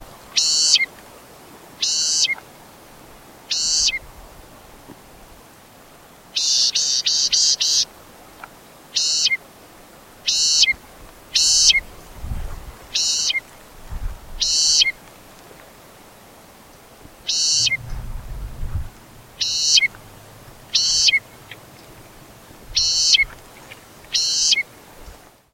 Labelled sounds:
Bewick's Wren (Thryomanes bewickii)
- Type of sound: call
- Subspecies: eremophilus
- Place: United States Snow Canyon State Park, Washington County, Utah, United States
- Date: 2011-03-19 14:17